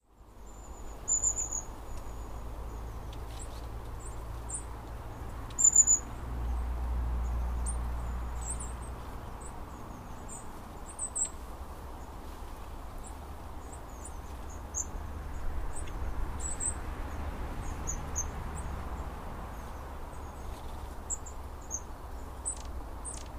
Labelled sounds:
Long-tailed Tit (Aegithalos caudatus)
- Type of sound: call
- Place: Lurgan, Craigavon, Northern Ireland, United Kingdom
- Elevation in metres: 10
- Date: 2014-08-05 16:30